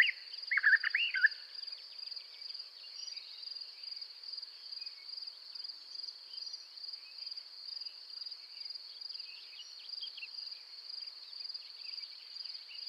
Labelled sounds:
Curve-billed Thrasher (Toxostoma curvirostre)
- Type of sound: song